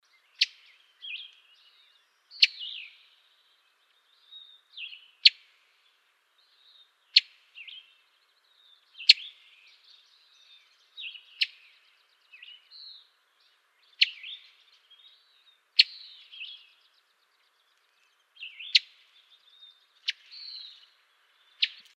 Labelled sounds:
Hepatic Tanager (Piranga hepatica)
- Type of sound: call
- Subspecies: hepatica
- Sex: female
- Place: Cave Creek Canyon, Middle Fork, Chiricahua Mountains, Cochise County, Arizona, United States
- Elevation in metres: 1600
- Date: 2015-05-29 05:24
- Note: calling while foraging at medium height in a Chihuahua Pine